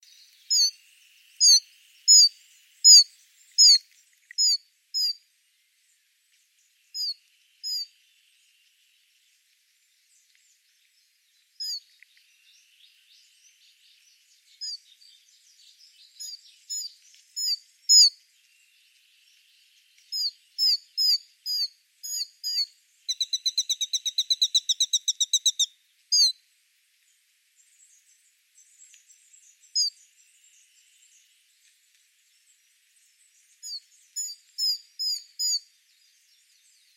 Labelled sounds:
Hooded Mountain Tanager (Buthraupis montana)
- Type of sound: call
- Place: Huánuco: Carpish Tunnel, Peru
- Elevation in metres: 2000
- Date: 2015-06-09 08:00